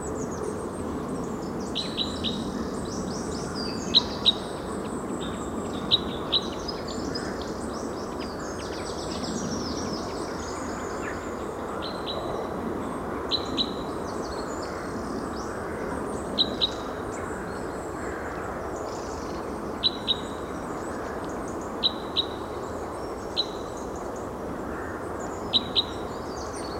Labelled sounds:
Red Crossbill (Loxia curvirostra)